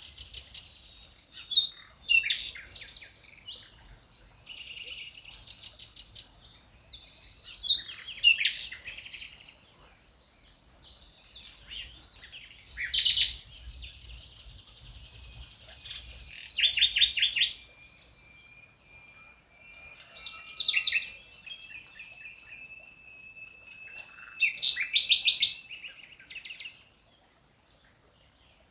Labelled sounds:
Common Nightingale (Luscinia megarhynchos)
- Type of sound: song